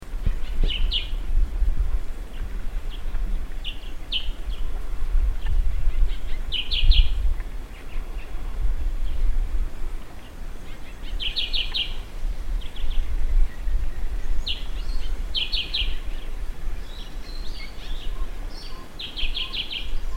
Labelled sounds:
Yellow-throated Bush Sparrow (Gymnoris superciliaris)
- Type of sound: call
- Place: Masuku Lodge, Choma, Southern, Zambia
- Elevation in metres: 1200
- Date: 2017-09-16 07:00